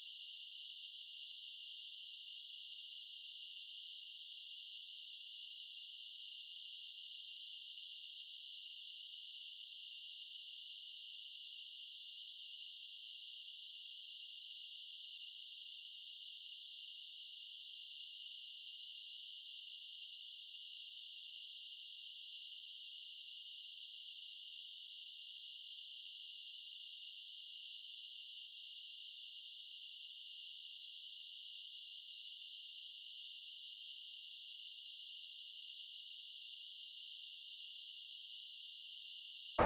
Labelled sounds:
Goldcrest (Regulus regulus)
- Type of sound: call